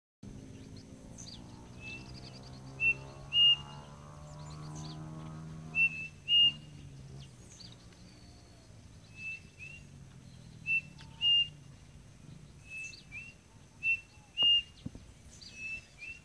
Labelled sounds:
White-bellied Nothura (Nothura boraquira)
- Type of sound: song
- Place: Assentamentos no pé da Serra Grande-Pão de Açúcar-alagoas-Brasil, Brazil
- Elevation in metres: 320
- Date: 2012-12-02 07:00